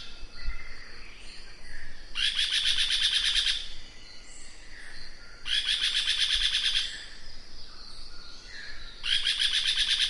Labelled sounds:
Para Foliage-gleaner (Automolus paraensis)
- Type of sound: song